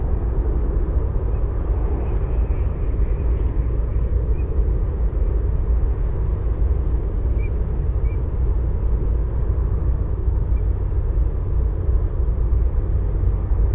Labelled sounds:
Eurasian Teal (Anas crecca)
- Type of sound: nocturnal flight call
- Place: Devesa de L'Albufera, Valencia, Spain
- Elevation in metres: 0
- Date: 2022-03-31 22:00